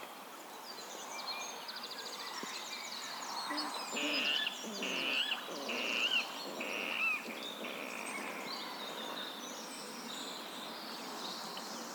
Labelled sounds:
Water Rail (Rallus aquaticus)
- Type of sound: call